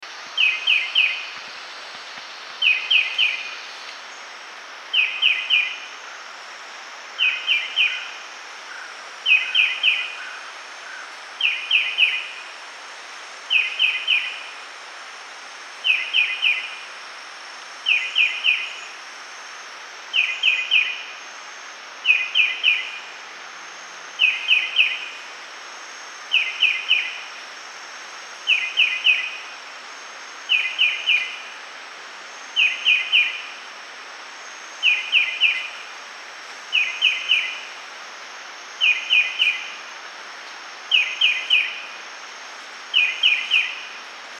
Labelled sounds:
Green Shrike-Vireo (Vireolanius pulchellus)
- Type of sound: song
- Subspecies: verticalis
- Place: Braulio Carrillo NP, Quebrada Gonzalez HQ, Las Palmas trail, Heredia, Costa Rica
- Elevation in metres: 500
- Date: 2016-12-03 07:31